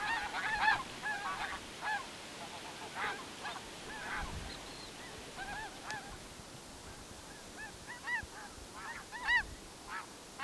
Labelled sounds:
Snow Goose (Anser caerulescens)
- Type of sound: call